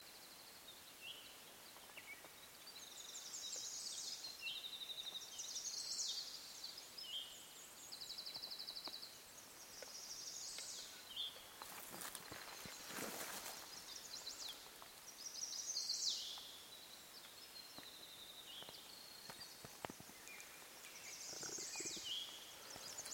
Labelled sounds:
Veery (Catharus fuscescens)
- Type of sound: call
- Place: Algonquin Highlands, Haliburton County, Ontario, Canada
- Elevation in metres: 380
- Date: 2015-05-09 06:30
- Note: Not the best recording...Veery is in background making 'phew' calls. Submitted to link to ebird because this is flagged as a rare early record